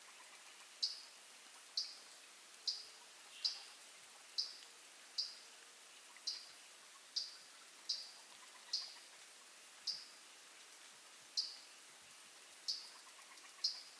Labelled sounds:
Louisiana Waterthrush (Parkesia motacilla)
- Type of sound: call
- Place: REMM-- El Chalate Grande, Sonora, MX, Mexico
- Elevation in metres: 650
- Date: 2014-12-13 17:40
- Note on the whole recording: Calls from a foraging bird at dusk